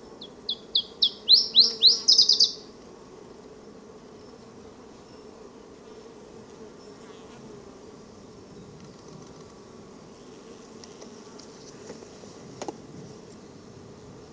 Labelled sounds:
Iberian Chiffchaff (Phylloscopus ibericus)
- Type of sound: song